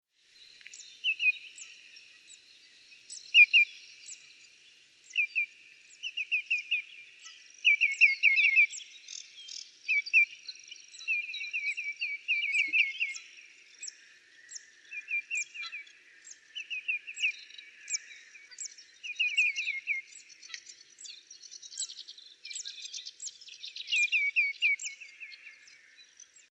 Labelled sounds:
Common Greenshank (Tringa nebularia)